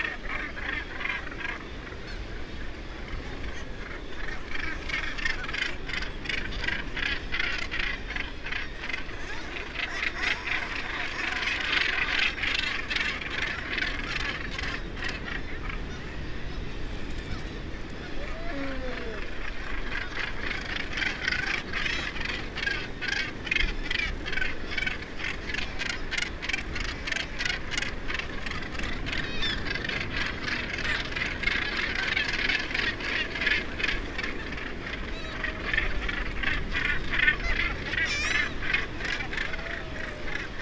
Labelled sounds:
Northern Gannet (Morus bassanus)